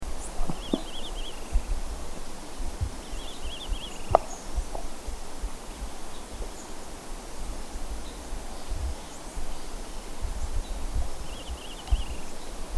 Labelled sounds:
Ashy-headed Greenlet (Hylophilus pectoralis)
- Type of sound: song
- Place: São Miguel do Guamá, Pará, Brazil
- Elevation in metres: 10
- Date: 2012-11-15 06:30
- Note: FNJV 29664 - Casa da Floresta